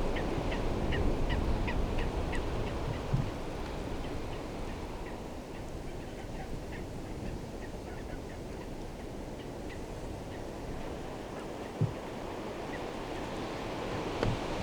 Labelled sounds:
Gyrfalcon (Falco rusticolus)
- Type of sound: song